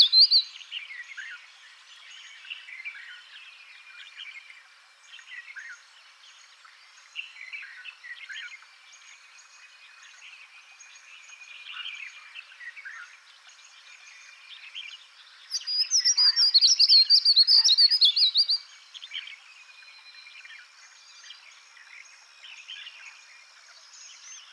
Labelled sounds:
Verditer Flycatcher (Eumyias thalassinus)
- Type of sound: song